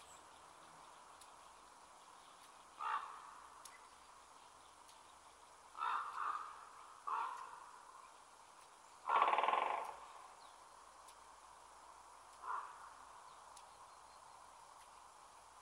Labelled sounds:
Great Spotted Woodpecker (Dendrocopos major)